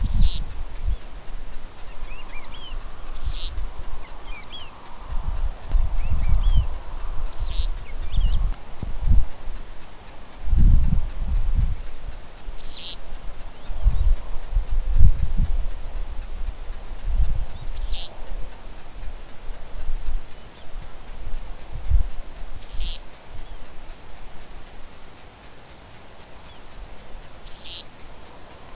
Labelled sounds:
Corn Bunting (Emberiza calandra)
- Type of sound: call